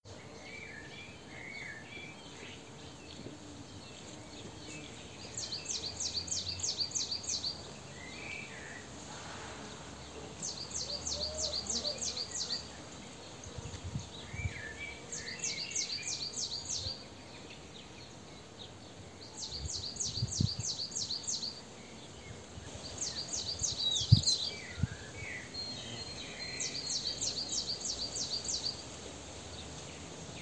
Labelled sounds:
Coal Tit (Periparus ater)
- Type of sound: song
- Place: Cuenca Alta del Manzanares (near Soto del Real), Madrid, Comunidad de Madrid, Spain
- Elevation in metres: 950
- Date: 2020-04-24 13:42
- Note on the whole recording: Grabado en urbanización de baja densidad con abundante arbolado